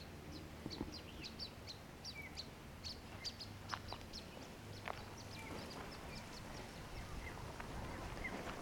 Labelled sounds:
Vanuatu White-eye (Zosterops flavifrons)
- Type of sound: call
- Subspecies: perplexus
- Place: Sola, Vanua Lava, Torba Province, Vanuatu
- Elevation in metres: 20
- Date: 2015-10-31 10:30
- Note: Seen mostly in small flocks in gardens near habitations